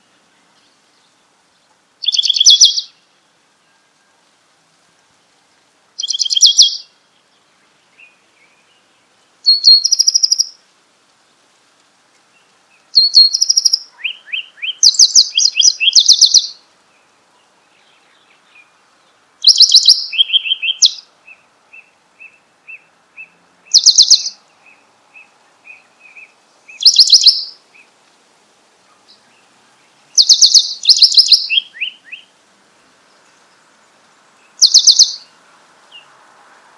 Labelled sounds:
African Pied Wagtail (Motacilla aguimp)
- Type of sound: song